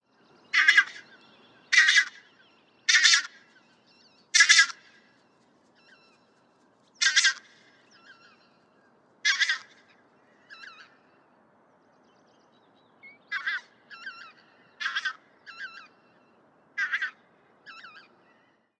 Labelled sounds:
Lesser White-fronted Goose (Anser erythropus)
- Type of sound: flight call
- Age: adult
- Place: Ammarnas, Swedish Lapland, Sweden
- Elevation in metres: 420
- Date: 2020-06-01 05:30